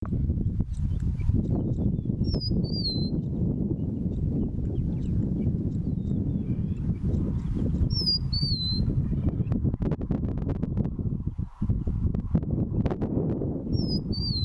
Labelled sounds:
Rufous-naped Lark (Mirafra africana)
- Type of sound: call
- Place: Waveren near Bultfontein rd, Bloemfontein, Free State, South Africa
- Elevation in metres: 1300
- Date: 2019-03-09 07:00